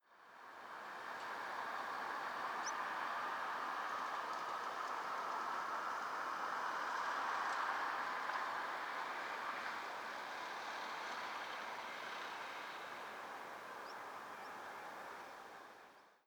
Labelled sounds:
Black Redstart (Phoenicurus ochruros)
- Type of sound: nocturnal flight call
- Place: Tarnos, Landes, Nouvelle-Aquitaine, France
- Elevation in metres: 40
- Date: 2023-03-13 04:43